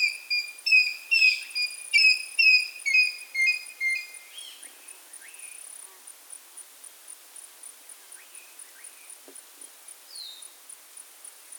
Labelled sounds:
African Grey Hornbill (Lophoceros nasutus)
- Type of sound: song
- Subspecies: nasutus
- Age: adult
- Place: Elsa's Kopje, Meru National Park, Meru County, Kenya
- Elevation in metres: 700
- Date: 2024-03-06 15:50
- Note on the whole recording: Bird singing in tall tree on the kopje. Recording amplified, noise below 200 kHz removed, and high pass filter applied using Audacity